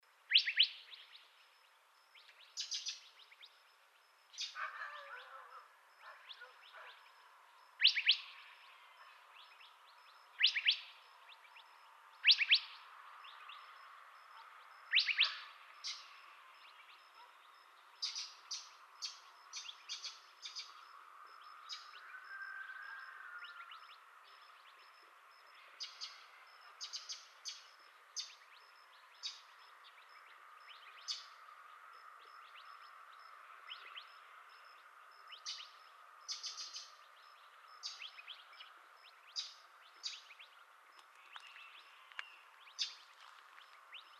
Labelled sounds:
Curve-billed Thrasher (Toxostoma curvirostre)
- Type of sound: call
- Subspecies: celsum
- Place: Douglas, Cochise County, Arizona, United States
- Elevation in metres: 1200
- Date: 2016-09-18 05:39